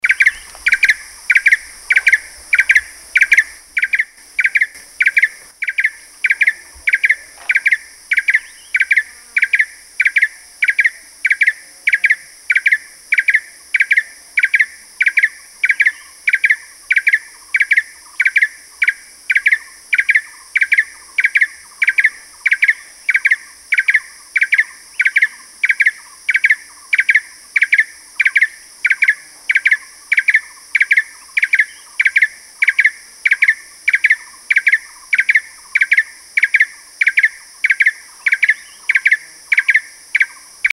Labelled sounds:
Blue-eared Barbet (Psilopogon duvaucelii)
- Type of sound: song
- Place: Kaeng Krachan National Park, Panoenthung Campsite, Km 30-32, Phetchaburi, Thailand
- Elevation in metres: 925
- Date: 2012-01-25
- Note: Singing from a dead snag right above us after playback